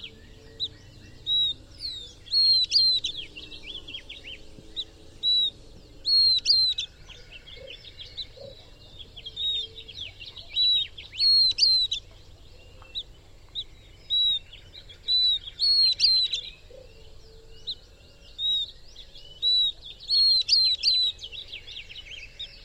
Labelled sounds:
Northern Beardless Tyrannulet (Camptostoma imberbe)
- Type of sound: song